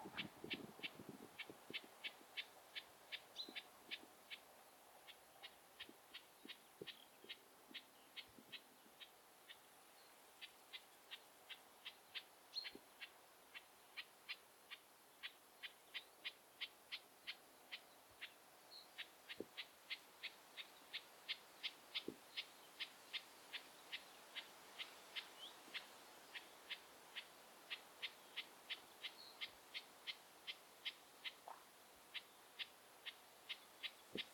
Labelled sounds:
Garden Warbler (Sylvia borin)
- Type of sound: alarm call
- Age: adult
- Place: Noyelles-sur-Mer, Somme, Hauts-de-France, France
- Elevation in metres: 10
- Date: 2020-07-19 11:23
- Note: Call from an hedge